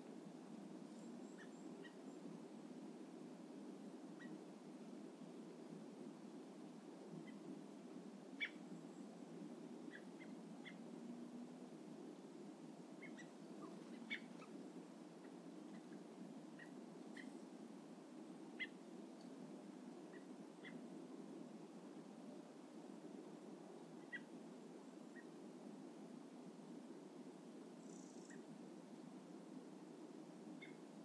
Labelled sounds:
Redwing (Turdus iliacus)
- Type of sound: call